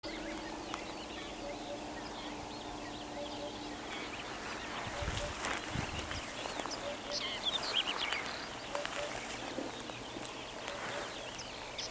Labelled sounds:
Red-tailed Shrike (Lanius phoenicuroides)
- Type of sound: alarm call, call
- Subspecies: karelini
- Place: Yrgyz District, Aktobe, Kazakhstan
- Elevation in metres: 120
- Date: 2014-05-17 04:30